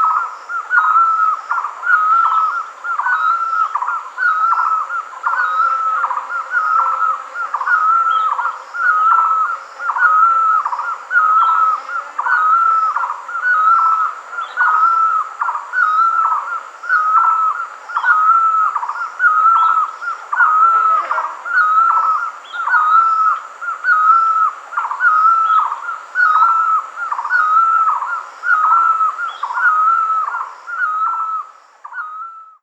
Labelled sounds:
Great Barbet (Psilopogon virens)